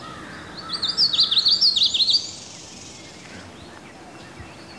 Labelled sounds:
Common Yellowthroat (Geothlypis trichas)
- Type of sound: song
- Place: Dot & Brooks Evert Trail, Burlington County, NJ, United States
- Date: 1998-05-02